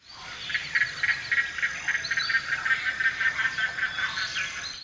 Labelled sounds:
Australasian Darter (Anhinga novaehollandiae)
- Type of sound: call
- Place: Kakadu National Park (near Kakadu), Northern Territory, Australia
- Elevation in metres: 20
- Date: 2012-09-20 07:30